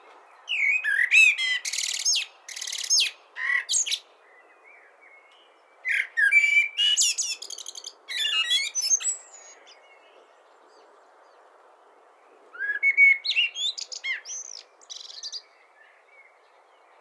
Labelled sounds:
Common Blackbird (Turdus merula)
- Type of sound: song